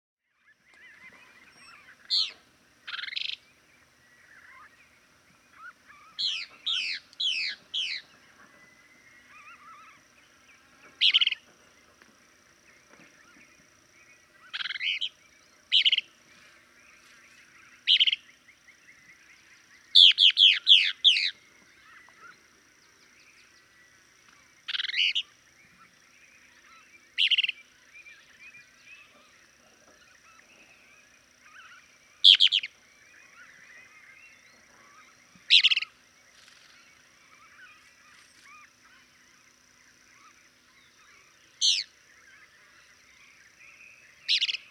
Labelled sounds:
Plain-crested Elaenia (Elaenia cristata)
- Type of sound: song
- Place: Zanderij, Airport area, Suriname
- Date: 2014-03-14